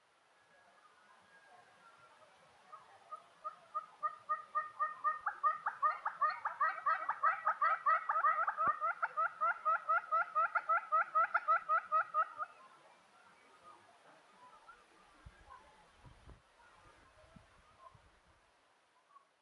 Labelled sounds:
Western Red-billed Hornbill (Tockus kempi)
- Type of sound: song
- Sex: female, male
- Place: Langue de Barbarie NP, Saint-Louis, Senegal
- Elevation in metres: 0
- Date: 2015-12-25 16:00
- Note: Fairly short duet by a pair